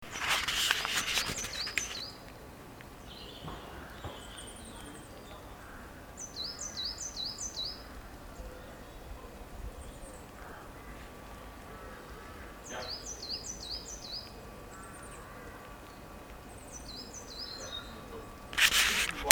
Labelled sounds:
Coal Tit (Periparus ater)
- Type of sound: song
- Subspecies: britannicus
- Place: Kelling Heath, Norfolk, United Kingdom
- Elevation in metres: 30
- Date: 2015-03-17 14:00